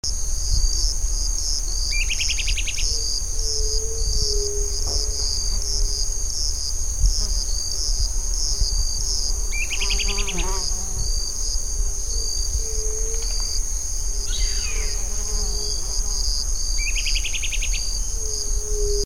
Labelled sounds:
Bran-colored Flycatcher (Myiophobus fasciatus)
- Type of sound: song
- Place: PROCOSARA, PN San Rafael, Paraguay
- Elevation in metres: 300
- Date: 2007-03-21